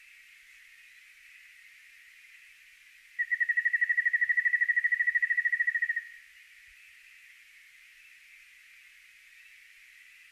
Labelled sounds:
Chestnut Antpitta (Grallaria blakei)